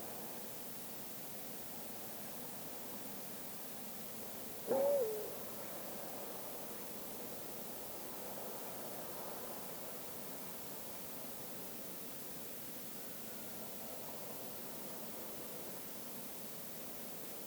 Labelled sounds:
Eurasian Eagle-Owl (Bubo bubo)
- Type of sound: song